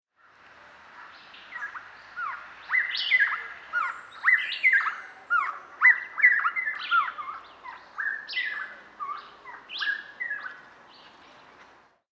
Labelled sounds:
Rufous-backed Wren (Campylorhynchus capistratus)
- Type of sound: song
- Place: Guacimo road north of Tarcoles river, Puntarenas, Costa Rica
- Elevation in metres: 10
- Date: 2010-03-24 06:00
- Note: (Background: Yellow-green Vireo)